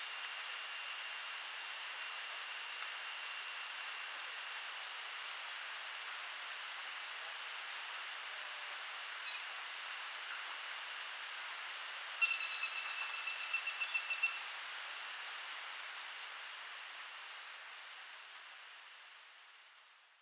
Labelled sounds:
Greater Flameback (Chrysocolaptes guttacristatus)
- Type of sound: call